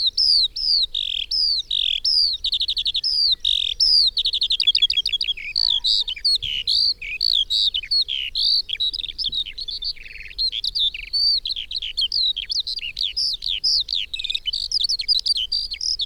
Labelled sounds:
Eurasian Skylark (Alauda arvensis)
- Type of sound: song